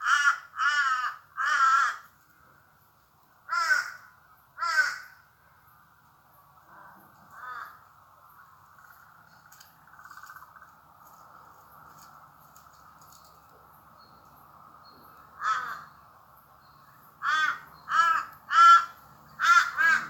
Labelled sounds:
Torresian Crow (Corvus orru)